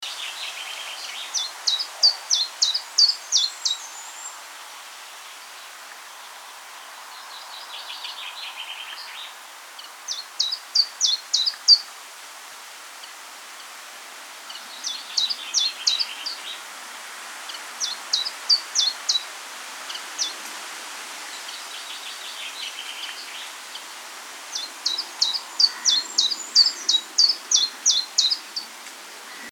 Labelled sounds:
Common Chiffchaff (Phylloscopus collybita)
- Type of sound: song
- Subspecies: collybita
- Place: Ashdown Forest (near Friends carpark ), East Sussex, England, United Kingdom
- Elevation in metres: 170
- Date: 2016-06-13 12:29